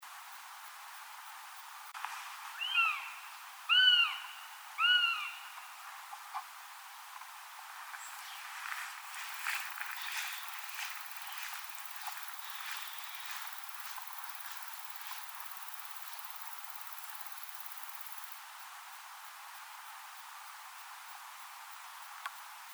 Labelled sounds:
Northern Goshawk (Accipiter gentilis)
- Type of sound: call
- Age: juvenile
- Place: Revelstoke, Columbia-Shuswap, British Columbia, Canada
- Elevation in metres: 440
- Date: 2017-09-19 10:10
- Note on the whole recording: Calling from tall cottonwoods along the lake